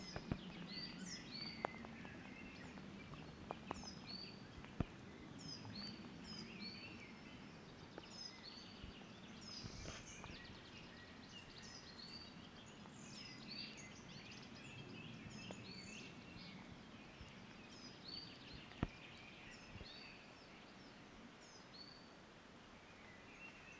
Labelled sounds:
Coal Tit (Periparus ater)
- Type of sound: call
- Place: Bois-d'Amont, Jura, Bourgogne-Franche-Comté, France
- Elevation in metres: 1100
- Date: 2019-04-20 10:00